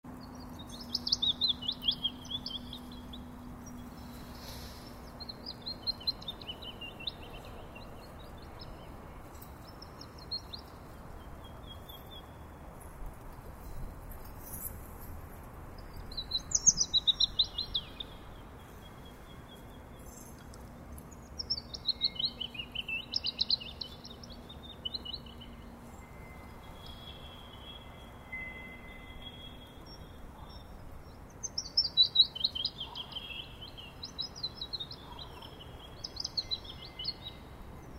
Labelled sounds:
Willow Warbler (Phylloscopus trochilus)
- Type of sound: song
- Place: Provaglio d'Iseo, Brescia, Lombardy, Italy
- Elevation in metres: 200
- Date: 2013-04-14 15:00
- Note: Bird migration